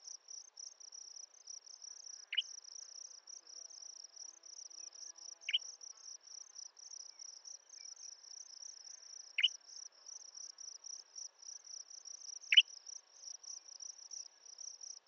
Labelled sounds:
Western Meadowlark (Sturnella neglecta)
- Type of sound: call